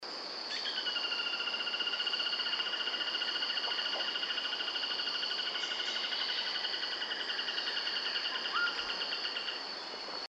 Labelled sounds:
Bolivian Tapaculo (Scytalopus bolivianus)
- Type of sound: song
- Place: Serrania Iñao, Ticucha, Chuquisaca, Bolivia
- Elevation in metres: 1450
- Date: 2004-10-04 9:21